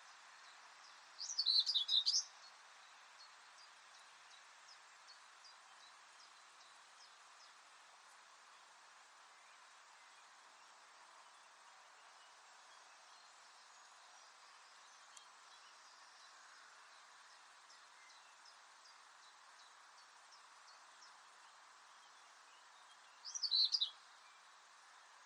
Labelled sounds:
Common Whitethroat (Curruca communis)
- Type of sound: song